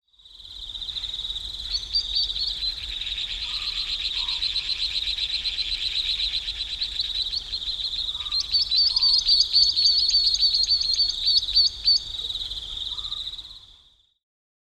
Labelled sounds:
Three-banded Plover (Charadrius tricollaris)
- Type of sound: call
- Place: Limpopo River, Botswana
- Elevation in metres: 550
- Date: 2023-09-05 04:00